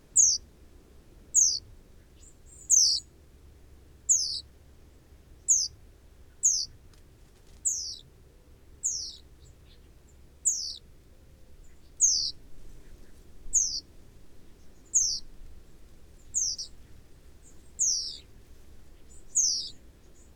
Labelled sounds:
Great Tit (Parus major)
- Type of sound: call